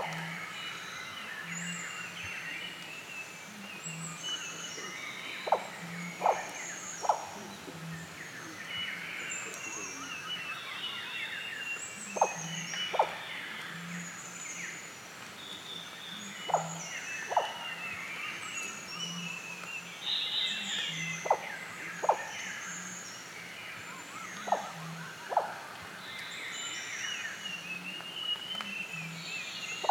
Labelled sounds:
Cinnabar Boobook (Ninox ios)
- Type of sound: song